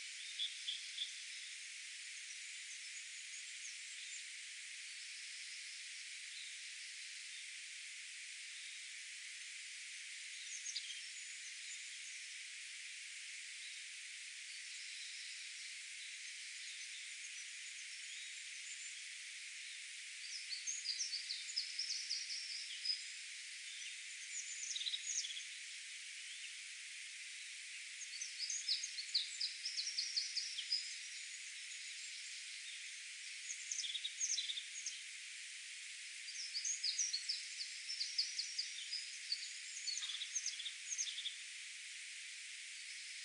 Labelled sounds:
Eurasian Wren (Troglodytes troglodytes)
- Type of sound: song